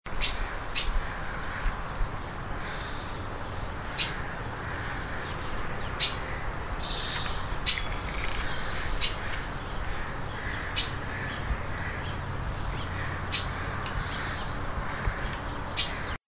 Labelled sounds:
Bewick's Wren (Thryomanes bewickii)
- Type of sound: call
- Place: Swan Lake, Victoria, Vancouver Island, BC, Canada
- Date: 2012-07-11 06:41